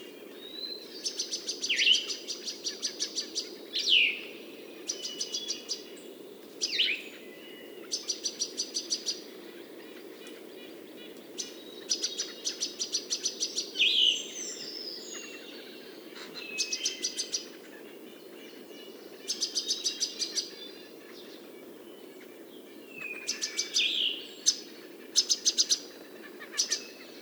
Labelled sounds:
Cassin's Vireo (Vireo cassinii)
- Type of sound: song